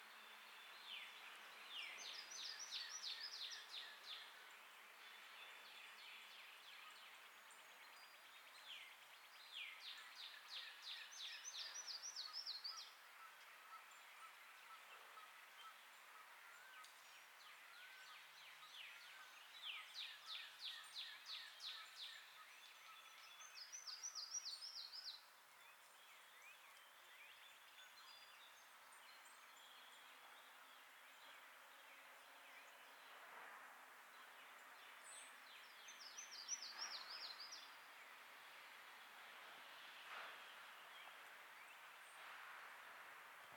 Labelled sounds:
Yellow-throated Warbler (Setophaga dominica)
- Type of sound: song
- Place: Pittsburgh, Allegheny County, Pennsylvania, United States
- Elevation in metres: 220
- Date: 2020-04-25 11:30